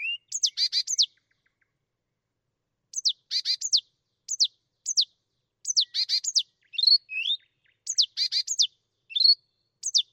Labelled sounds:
Blyth's Reed Warbler (Acrocephalus dumetorum)
- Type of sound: song